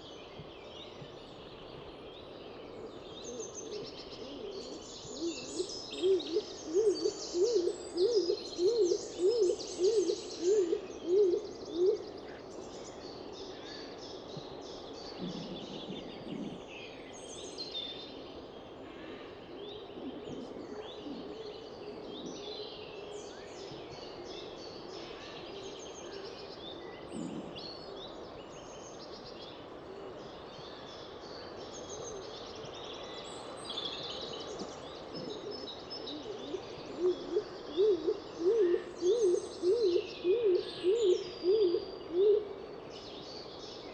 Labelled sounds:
Stock Dove (Columba oenas)
- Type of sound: song